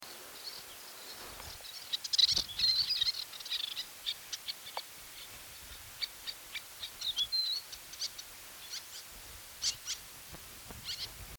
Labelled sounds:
Little Tern (Sternula albifrons)
- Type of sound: flight call
- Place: Larache, Morocco
- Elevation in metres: 0
- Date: 2009-06-14